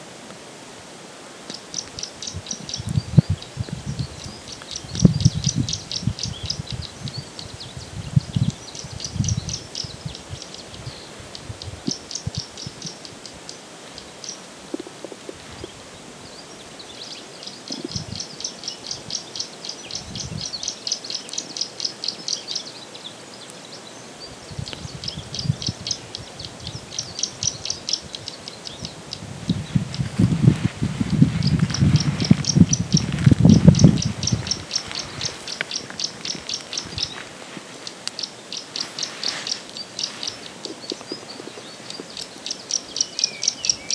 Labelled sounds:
Drakensberg Prinia (Prinia hypoxantha)
- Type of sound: call
- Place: Dullstroom, Mpumalanga, South Africa
- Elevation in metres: 1800
- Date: 2014-08-30 10:50